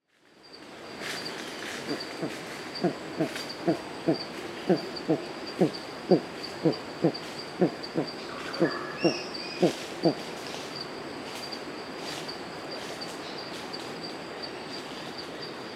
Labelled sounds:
Australian Brushturkey (Alectura lathami)
- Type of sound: call
- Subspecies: purpureicollis
- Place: Old Coen Track, Iron Range National Park, Queensland, Australia
- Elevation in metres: 40
- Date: 2018-09-28 16:30